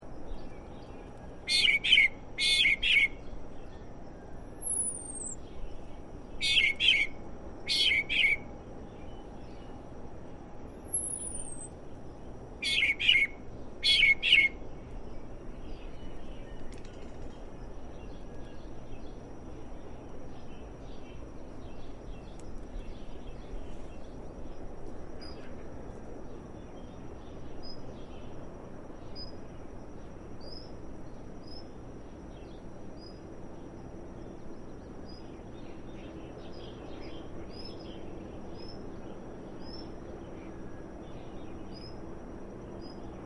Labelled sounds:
Large Ground Finch (Geospiza magnirostris)
- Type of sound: song
- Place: Camino a Bahia Tortuga, Puerto Ayora, Santa Cruz, Galapagos, Ecuador
- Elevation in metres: 15
- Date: 2011-04-03 06:40
- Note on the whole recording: Female, vocalizing while foraging. Bird revolves its head and body while making that squealy whistle